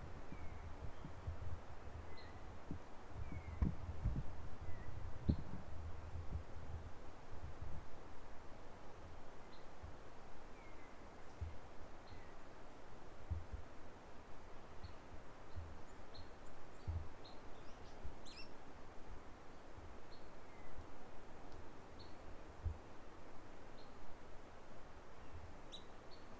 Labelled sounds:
Hammond's Flycatcher (Empidonax hammondii)
- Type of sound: call